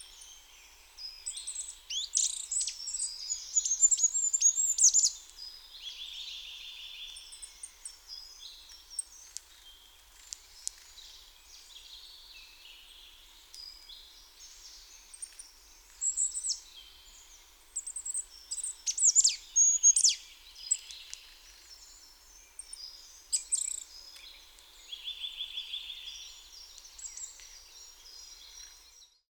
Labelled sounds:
Goldcrest (Regulus regulus)
- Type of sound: subsong